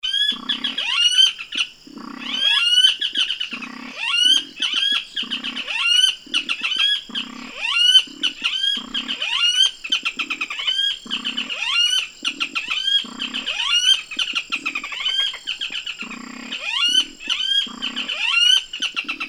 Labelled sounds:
Blackish Rail (Pardirallus nigricans)
- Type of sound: canto
- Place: PE Intervales, Ribeirao Grande-SP, São Paulo, Brazil
- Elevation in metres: 950
- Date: 2017-03-23 18:10